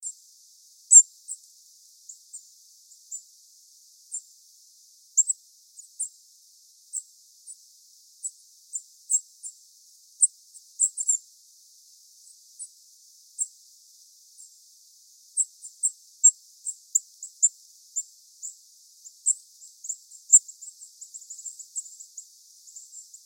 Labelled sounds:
Blue-winged Mountain Tanager (Anisognathus somptuosus)
- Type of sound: call
- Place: Bosque Siberia, Santa Cruz, Bolivia
- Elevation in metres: 2600
- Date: 2015-05-05 08:00